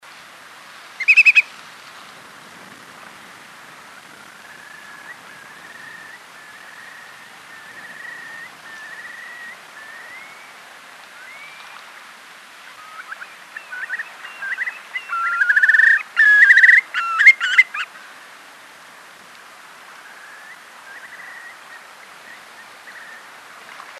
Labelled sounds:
Hudsonian Whimbrel (Numenius hudsonicus)
- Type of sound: call, song
- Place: Puerto Montt city, Llanquihue, Los Lagos, Chile
- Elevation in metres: 2
- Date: 2020-02-24 20:15
- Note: DCB 797-3